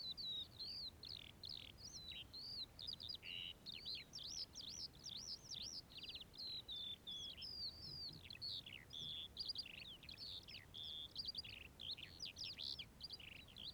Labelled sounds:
Eurasian Skylark (Alauda arvensis)
- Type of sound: song